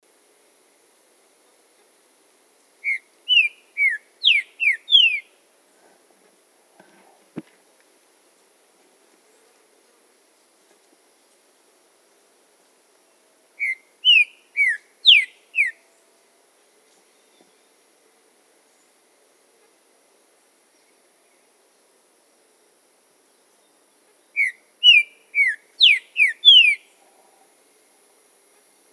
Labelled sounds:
Green-winged Saltator (Saltator similis)
- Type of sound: song
- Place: Parque Estadual Mata dos Godoy, Brazil
- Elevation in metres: 600
- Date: 2014-10-15 08:53